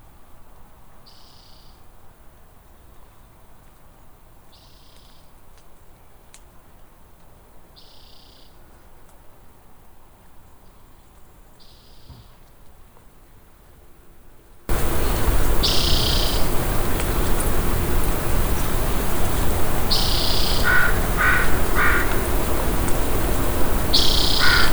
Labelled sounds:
Spotted Towhee (Pipilo maculatus)
- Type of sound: song